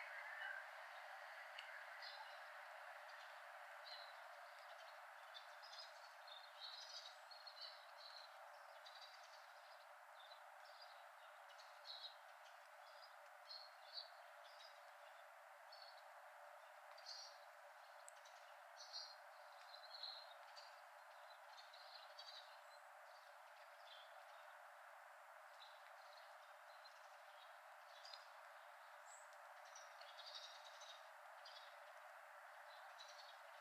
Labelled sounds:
Eurasian Tree Sparrow (Passer montanus)